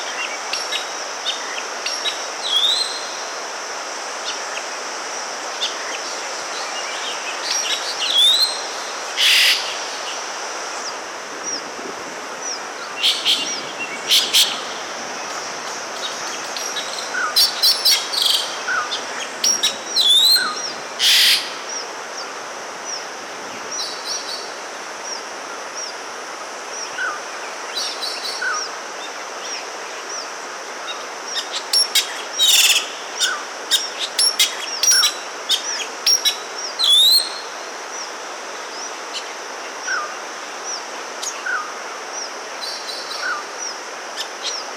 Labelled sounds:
Sri Lanka Blue Magpie (Urocissa ornata)
- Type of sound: call